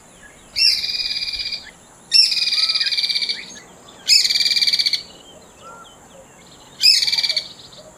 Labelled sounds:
White-ringed Flycatcher (Conopias albovittatus)
- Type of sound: call
- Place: La Selva biological station, Heredia, Costa Rica
- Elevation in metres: 40
- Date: 2016-03-17 16:30